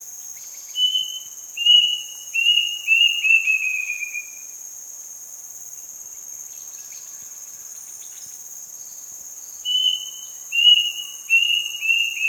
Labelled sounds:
Plaintive Cuckoo (Cacomantis merulinus)
- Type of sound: song
- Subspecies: threnodes
- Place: Tuanan research station, Indonesia
- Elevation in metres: 2
- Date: 2009-12-06